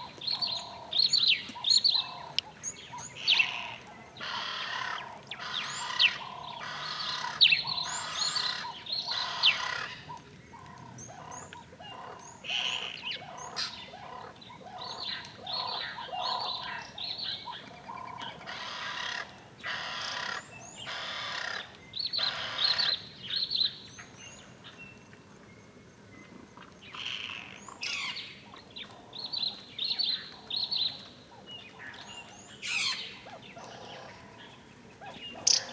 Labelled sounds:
Long-billed Crombec (Sylvietta rufescens)
- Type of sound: song